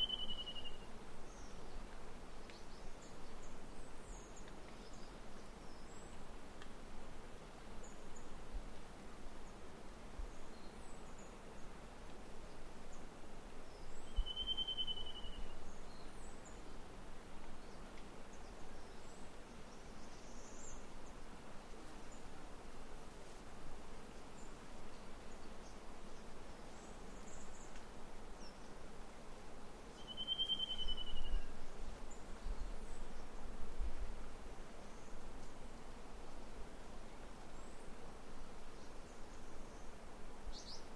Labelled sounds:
Slaty-crowned Antpitta (Grallaricula nana)
- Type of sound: song